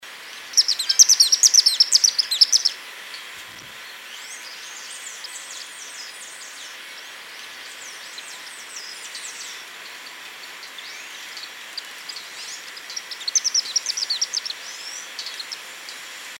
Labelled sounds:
Sick's Swift (Chaetura meridionalis)
- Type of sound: call
- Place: Serra de Baturité, Ceará, Brazil
- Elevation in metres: 1115
- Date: 2006-01-06 12:45
- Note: One of c.5 indiv. circling the highest mountain in the range